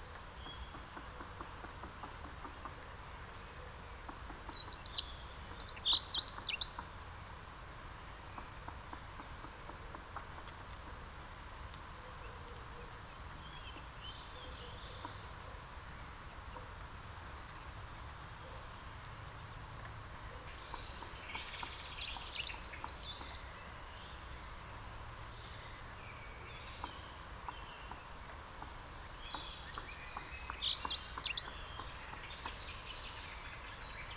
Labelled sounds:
Dunnock (Prunella modularis)
- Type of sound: song